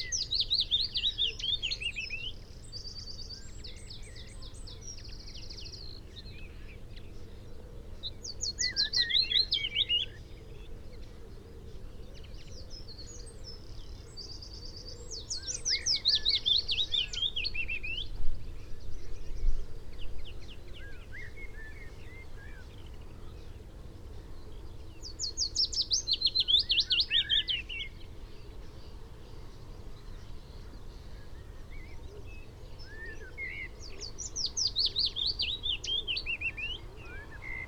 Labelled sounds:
Willow Warbler (Phylloscopus trochilus)
- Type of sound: song